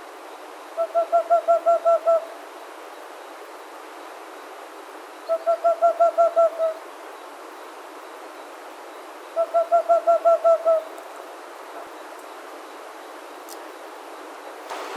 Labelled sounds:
Whiskered Screech Owl (Megascops trichopsis)